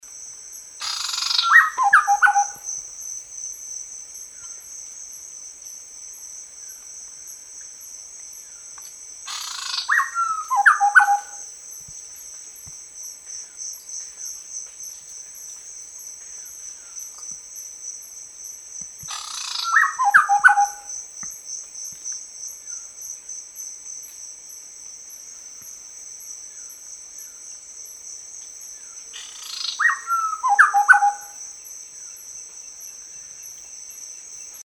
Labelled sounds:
Black-bellied Wren (Pheugopedius fasciatoventris)
- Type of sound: song
- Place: RNA El Paujil, Colombia
- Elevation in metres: 200
- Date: 2014-03-01